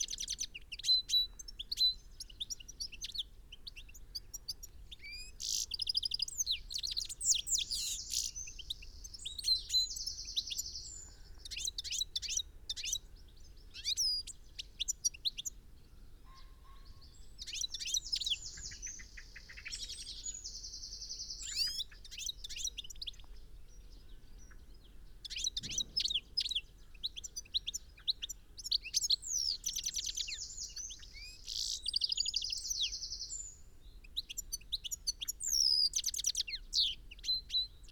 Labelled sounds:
European Goldfinch (Carduelis carduelis)